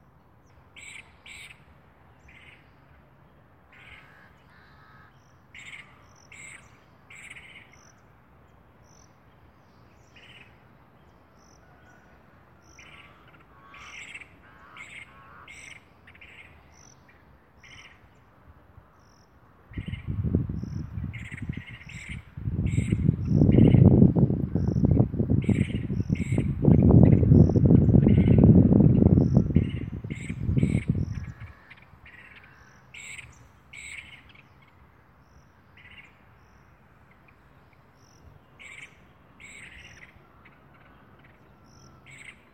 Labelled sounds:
White-headed Barbet (Lybius leucocephalus)
- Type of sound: song